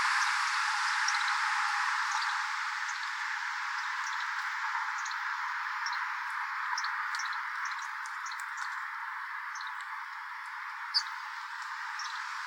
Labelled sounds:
Yellowhammer (Emberiza citrinella)